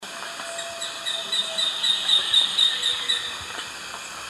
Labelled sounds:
Red-stained Woodpecker (Veniliornis affinis)
- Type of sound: call
- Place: Rio Chandless, Parque Estadual Chandless, Manoel Urbano, Acre, Brazil
- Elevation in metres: 180
- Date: 2008-02-25 7:38